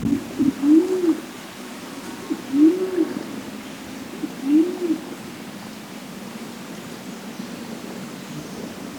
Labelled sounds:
Band-tailed Pigeon (Patagioenas fasciata)
- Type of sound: song
- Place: Enumclaw, King County, Washington, United States
- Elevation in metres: 1400
- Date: 2017-06-30 13:30